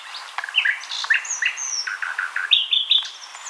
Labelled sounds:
Common Nightingale (Luscinia megarhynchos)
- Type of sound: song
- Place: Gedser, Gedser bird observatory and ringing station (GFU), Denmark
- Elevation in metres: 10
- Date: 2019-04-28 05:18
- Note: Present were no less than three common nightingale - two were the recording was made and the third ca 3 km west of. Non were very corporative and sang very little